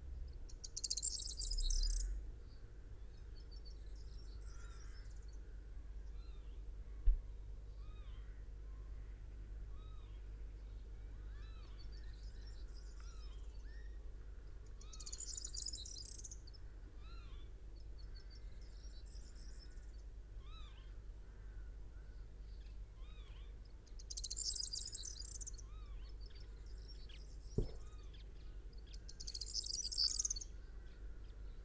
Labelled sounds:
Corn Bunting (Emberiza calandra)
- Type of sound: song